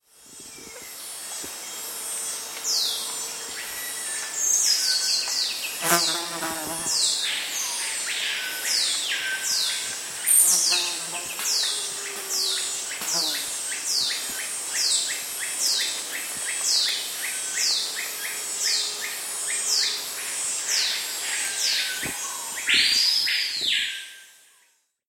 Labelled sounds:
Fulvous Shrike-Tanager (Lanio fulvus)
- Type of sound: call, song
- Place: Km 19, road D6, Roura, French Guiana
- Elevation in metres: 220
- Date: 2019-08-22 13:30